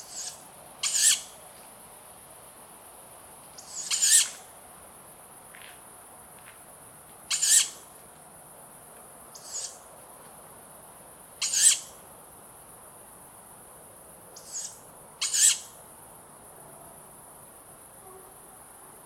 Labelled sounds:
Tawny Owl (Strix aluco)
- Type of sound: begging call